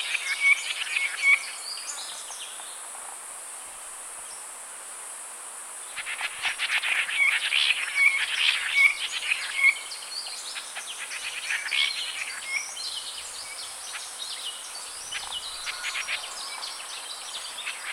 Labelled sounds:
Cape Batis (Batis capensis)
- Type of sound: call